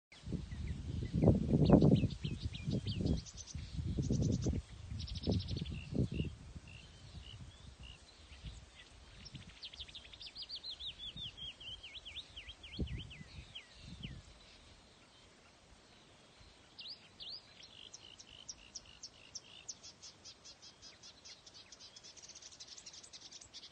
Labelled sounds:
Marsh Warbler (Acrocephalus palustris)
- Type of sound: song
- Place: Strängnäs Municipality, Södermanlands län, Sweden
- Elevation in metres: 0
- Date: 2018-06-08 18:58